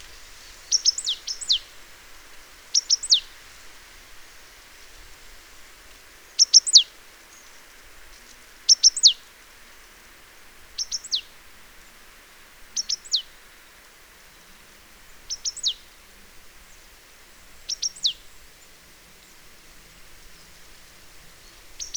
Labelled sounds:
Great Tit (Parus major)
- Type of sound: alarm call